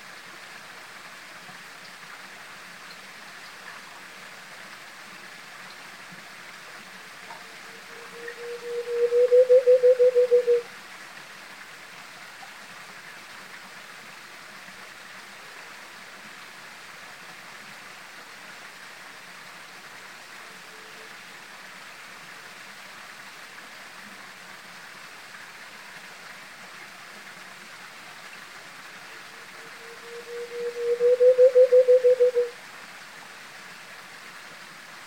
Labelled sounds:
Variegated Antpitta (Grallaria varia)
- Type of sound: song